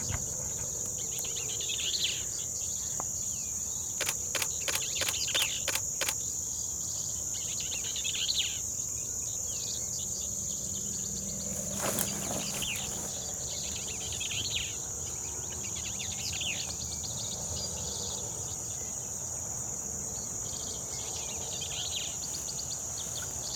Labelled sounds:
Bell's Vireo (Vireo bellii)
- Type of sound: song
- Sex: male
- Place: 4 (near Mansfield), Red River Parish, Louisiana, United States
- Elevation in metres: 40
- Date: 2015-06-29 06:54
- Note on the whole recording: Fol xc277041 With Jeff Trahan. Camera sounds.The bird had evidently recently been leaf-bathing around this time. Clear/close photos taken by Jeff then or possibly slightly later show plumage wet and matted. It moved frequently between small trees, often staying concealed. It did not register at time of recording but note possible early fall migrant flyover Upland Sandpiper or small group?- giving calls beginning at 0:26, slightly clearer at 0:37 and 0:43 then final call at 0:49 Yellow-breasted Chat mimics this call here frequently and would definitely be more likely at this time. Moreover, many calling breeders were present on the property. However, the exact location was notably open. Therefore, it seemed that most chat present in the area at or around this time would have been too distant to be heard on recording. The calls certainly seemed spaced a bit too close for one chat to be giving them- as usually they'll go some time before repeating a particular mimicked sound before repeating again within a series of calls. Also, there are no other distinctive clicks, whistles or chattering sounds that can be clearly heard. I have another recording made immediately after with another call. However, some time passed between then and 0700, when another recording was made containing another call- although we also walked some distance to the southwest during this time. Marker is approximate